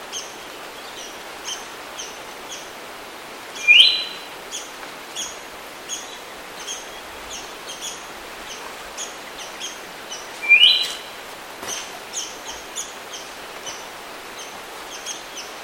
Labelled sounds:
Yellow-throated Whistler (Pachycephala macrorhyncha)
- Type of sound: song